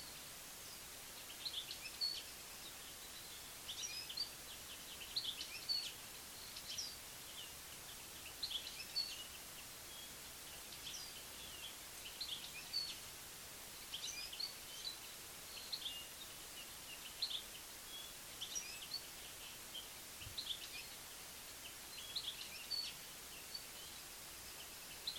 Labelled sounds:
European Goldfinch (Carduelis carduelis)